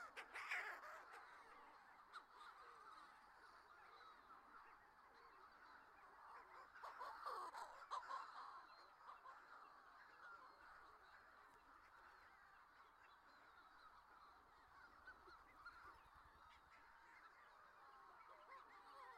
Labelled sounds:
Manx Shearwater (Puffinus puffinus)
- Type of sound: call